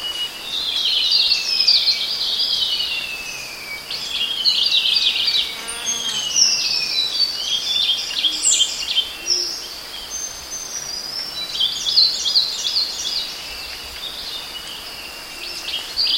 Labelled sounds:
Lompobattang Leaf Warbler (Phylloscopus sarasinorum)
- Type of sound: song